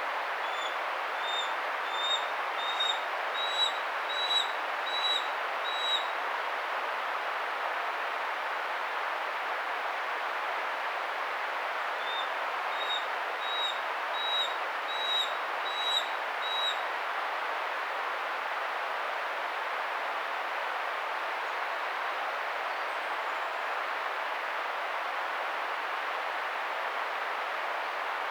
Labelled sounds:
Harris's Hawk (Parabuteo unicinctus)